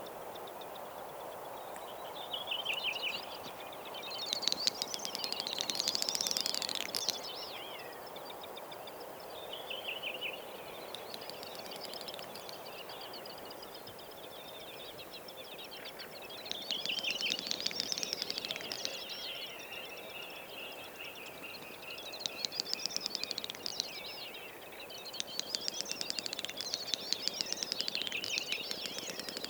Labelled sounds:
Great Snipe (Gallinago media)
- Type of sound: lekking display male